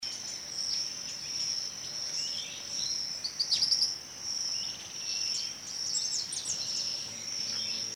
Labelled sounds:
Tropical Kingbird (Tyrannus melancholicus)
- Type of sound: call
- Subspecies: satrapa
- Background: Basileuterus rufifrons (song), Troglodytes aedon (song), unidentified (call)
- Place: Magdalena: San Lorenzo ridge, Sierra Nevada de Santa Marta, Colombia
- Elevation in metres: 1200
- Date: 2007-02-25 06:28
- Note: Edge of semi-humid forest. Krabbe (2008) cut 1. Tape reference: B 562